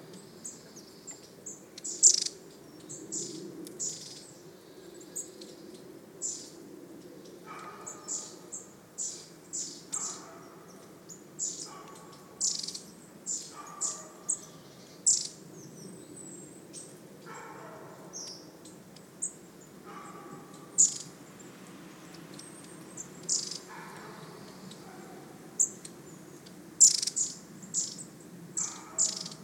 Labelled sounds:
Long-tailed Tit (Aegithalos caudatus)
- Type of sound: call